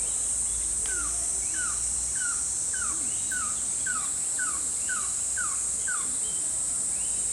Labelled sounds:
Red-headed Trogon (Harpactes erythrocephalus)
- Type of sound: call
- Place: Fuzhou National Forest Park, Fuzhou, Fujian, China
- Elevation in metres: 80
- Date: 2023-06-19 09:00